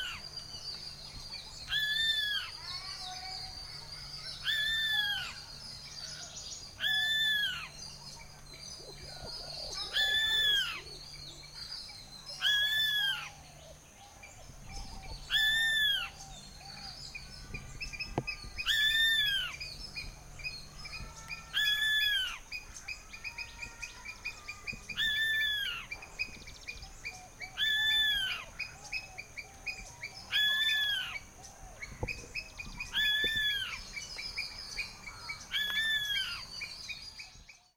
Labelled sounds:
Indian Pitta (Pitta brachyura)
- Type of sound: call